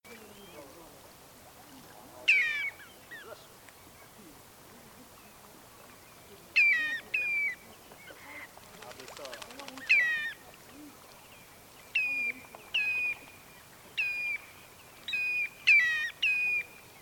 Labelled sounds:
Ruddy Turnstone (Arenaria interpres)
- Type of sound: call
- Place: Port du Pavé (near Charron), Charente-Maritime, Nouvelle-Aquitaine, France
- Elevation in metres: 0
- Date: 2021-10-27 16:30